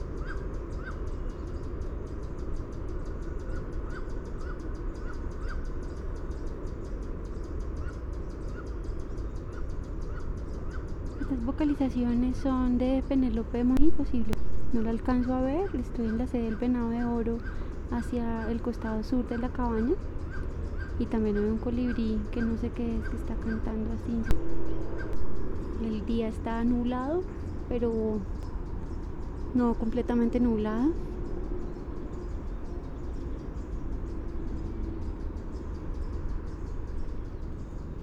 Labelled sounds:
Andean Guan (Penelope montagnii)
- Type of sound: alarm call